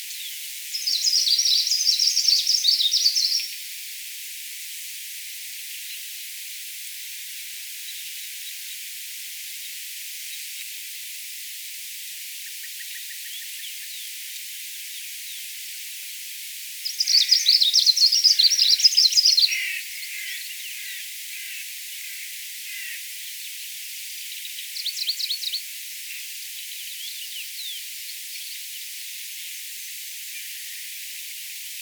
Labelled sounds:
Two-barred Warbler (Phylloscopus plumbeitarsus)
- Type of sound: song
- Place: Baikal Ringing Station, Tankhoy, Irkutsk, Russian Federation
- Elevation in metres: 440
- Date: 2018-06-08 08:03